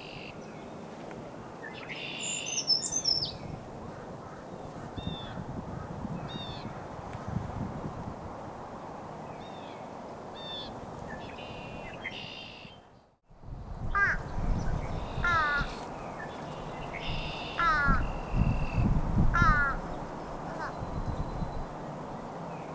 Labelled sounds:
Fish Crow (Corvus ossifragus)
- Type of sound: call